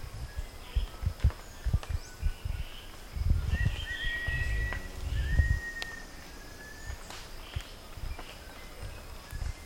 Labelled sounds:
Western Striolated Puffbird (Nystalus obamai)
- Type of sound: song
- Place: Macas / Cerro El Quílamo, Ecuador
- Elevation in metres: 1000
- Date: 2011-01-24 11:00